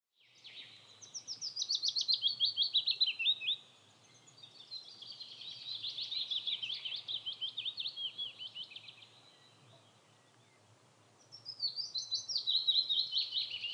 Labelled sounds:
Willow Warbler (Phylloscopus trochilus)
- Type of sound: song
- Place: Vendelsjön, Uppland, Sweden
- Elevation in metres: 50
- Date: 2012-05-06 08:30
- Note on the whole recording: Two fragments